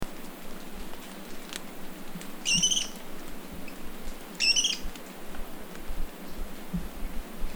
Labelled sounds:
Serra do Mar Tyrannulet (Phylloscartes difficilis)
- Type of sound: song
- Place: Serra do Lopo, Extrema, Minas Gerais State, Brazil
- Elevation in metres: 1600
- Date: 2013-03-30 11:00